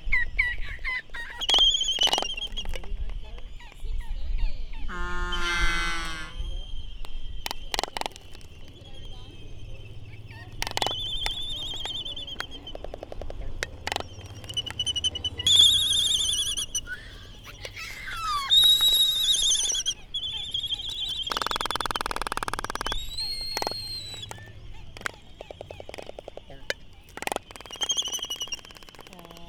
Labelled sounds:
Laysan Albatross (Phoebastria immutabilis)
- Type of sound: call